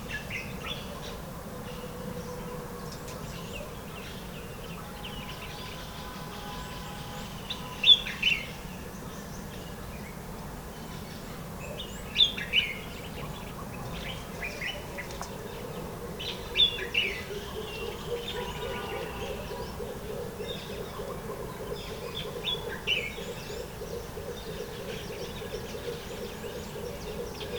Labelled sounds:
Common Bulbul (Pycnonotus barbatus)